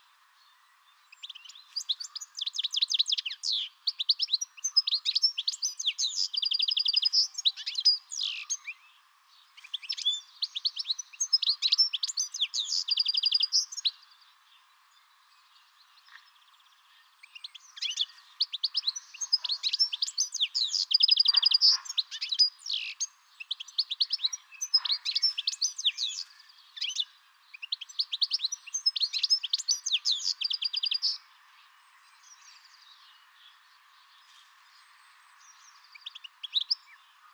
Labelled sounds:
European Goldfinch (Carduelis carduelis)